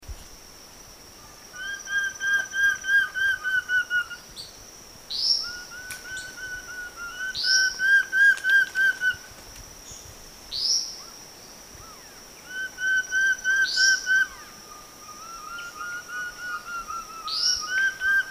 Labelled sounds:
Plumbeous Antvireo (Dysithamnus plumbeus)
- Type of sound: song
- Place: Reserva Feliciano Miguel Abdala, Brazil
- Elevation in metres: 400
- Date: 2015-08-10 17:00